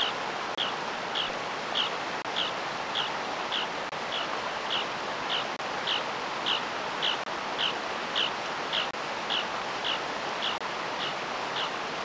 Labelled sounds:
Vilcabamba Tapaculo (Scytalopus urubambae)
- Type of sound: song